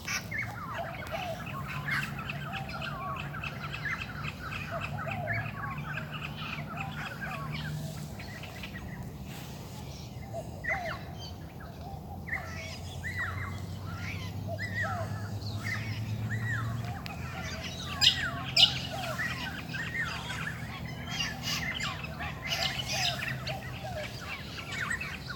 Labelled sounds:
Little Friarbird (Philemon citreogularis)
- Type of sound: flight call
- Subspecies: sordidus
- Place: Charles Darwin University, Darwin Municipality, Northern Territory, Australia
- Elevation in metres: 10
- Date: 2022-03-21 18:22